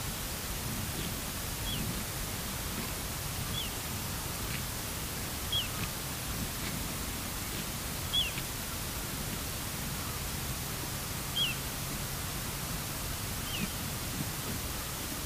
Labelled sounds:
Little Ringed Plover (Charadrius dubius)
- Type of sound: call, flight call, nocturnal flight call
- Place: Filey, North Yorkshire, England, United Kingdom
- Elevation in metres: 40
- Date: 2022-05-25 03:33